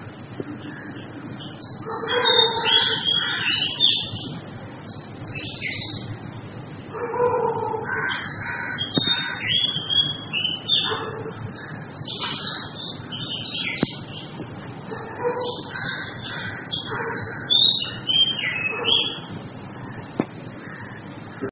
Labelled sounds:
White-spotted Fantail (Rhipidura albogularis)
- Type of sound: song